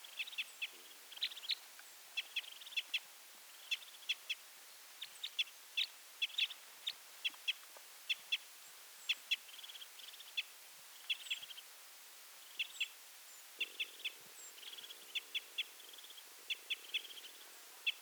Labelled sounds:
Red Crossbill (Loxia curvirostra)
- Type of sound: alarm call, call, flight call
- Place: Carrefour du Massacre (near Lajoux), Jura, Bourgogne-Franche-Comté, France
- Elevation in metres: 1400
- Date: 2020-12-31 10:00